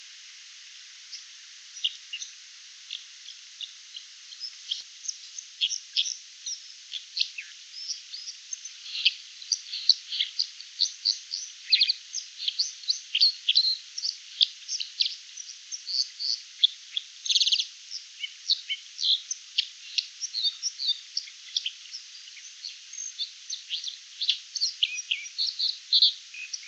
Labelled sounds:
White-throated Dipper (Cinclus cinclus)
- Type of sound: call, song
- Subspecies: cinclus
- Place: Sagelvvatn North, Balsfjord kommune, Troms Og Finnmark, Norway
- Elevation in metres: 90
- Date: 2020-02-15 12:00
- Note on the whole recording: Bird sitting in the river on a small stone singing, searching food in water -10C cold! Telinga MK2 and MixPre3 II 96Khz and 32 bit float file edited in Audacity noise for running water and rumble